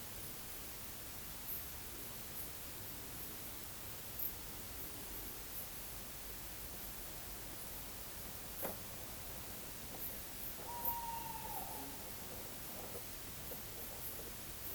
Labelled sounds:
Tawny Owl (Strix aluco)
- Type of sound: song